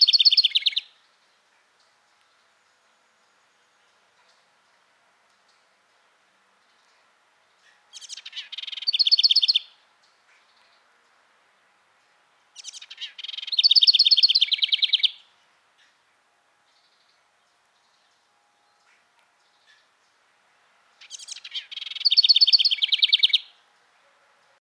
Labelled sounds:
House Wren (Troglodytes aedon)
- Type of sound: song